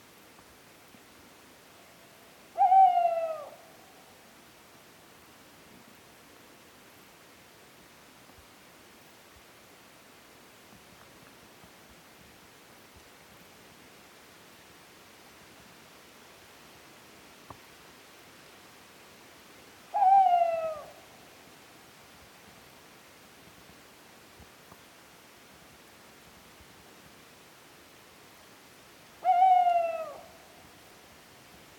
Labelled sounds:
Tawny Owl (Strix aluco)
- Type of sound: song